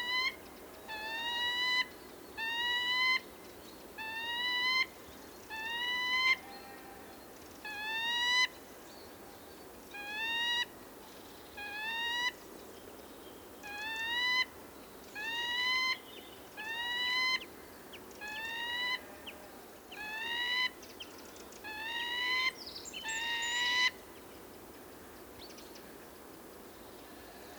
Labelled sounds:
Peregrine Falcon (Falco peregrinus)
- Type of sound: call